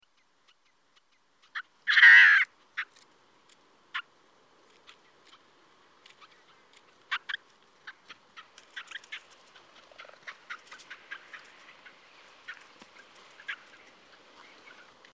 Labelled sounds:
White-browed Babbler (Pomatostomus superciliosus)
- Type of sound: call
- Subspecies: superciliosus
- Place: Monkey Mia, Shark Bay, Australia
- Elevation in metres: 20
- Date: 2012-05-14 10:05